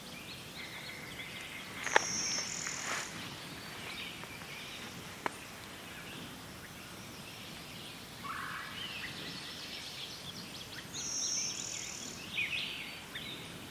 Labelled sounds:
Blue-winged Warbler (Vermivora cyanoptera)
- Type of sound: song
- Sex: male
- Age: adult
- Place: Nada, Powell County, Kentucky, United States
- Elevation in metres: 220
- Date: 2023-05-10 08:28
- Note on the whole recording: Male singing from top of a walnut tree adjacent to a stream in a heavily wooded area